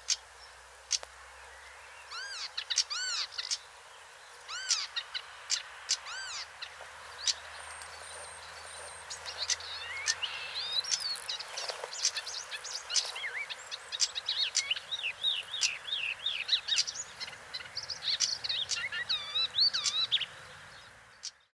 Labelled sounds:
Icterine Warbler (Hippolais icterina)
- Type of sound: song